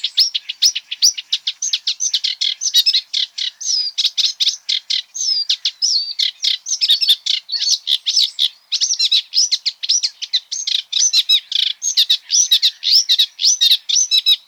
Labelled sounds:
Eurasian Reed Warbler (Acrocephalus scirpaceus)
- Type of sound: song